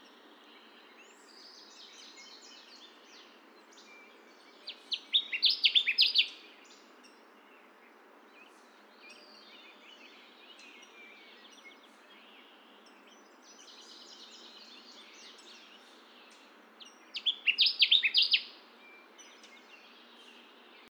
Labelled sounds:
Connecticut Warbler (Oporornis agilis)
- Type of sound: song